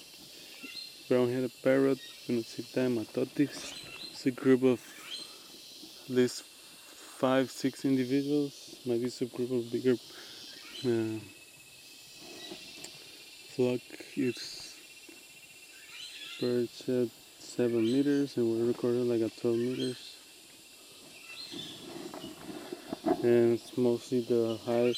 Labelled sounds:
Brown-hooded Parrot (Pyrilia haematotis)
- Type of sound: call